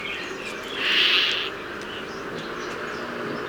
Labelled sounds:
Eurasian Hoopoe (Upupa epops)
- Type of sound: call
- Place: Dongyin Nursery, Taiwan
- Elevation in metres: 20
- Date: 2021-04-17 06:30